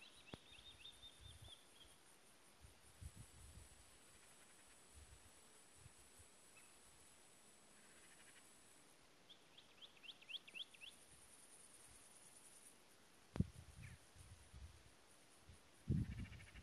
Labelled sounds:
Western Rock Nuthatch (Sitta neumayer)
- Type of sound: song
- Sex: male
- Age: adult
- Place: Polatlı, Ankara, Turkey
- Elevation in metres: 900
- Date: 2016-06-22 09:00